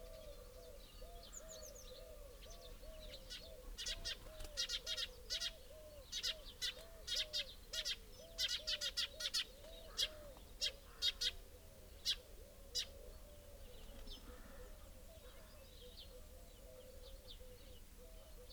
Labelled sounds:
Eurasian Tree Sparrow (Passer montanus)
- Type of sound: call
- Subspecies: montanus
- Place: Ryedale District (near Helperthorpe), North Yorkshire, England, United Kingdom
- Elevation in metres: 80
- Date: 2021-02-03 07:53